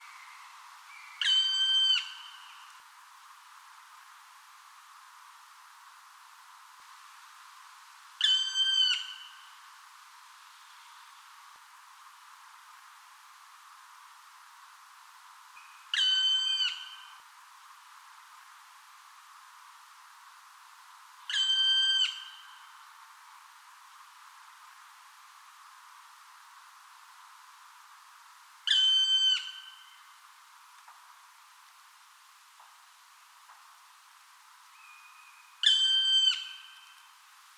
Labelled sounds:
Black Woodpecker (Dryocopus martius)
- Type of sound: call
- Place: Erp - Hurkskese bossen, Netherlands
- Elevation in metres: 20
- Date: 2013-07-29 20:36